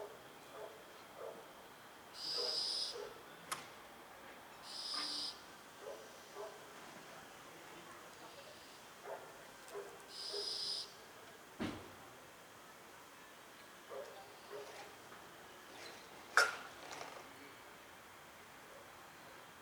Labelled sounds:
Western Barn Owl (Tyto alba)